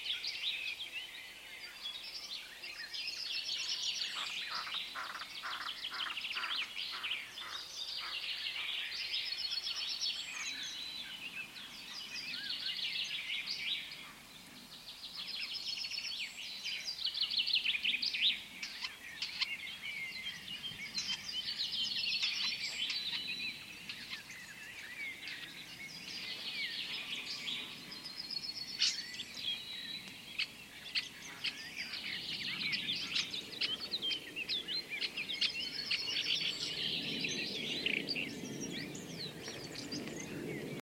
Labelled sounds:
Red-backed Shrike (Lanius collurio)